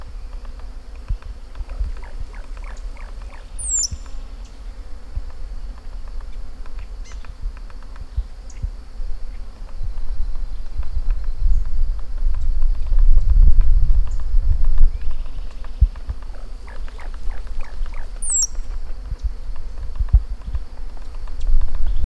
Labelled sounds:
Shiny Cowbird (Molothrus bonariensis)
- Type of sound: song
- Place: Antônio Dias, Minas Gerais, Brazil
- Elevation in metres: 400
- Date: 2016-07-30 10:00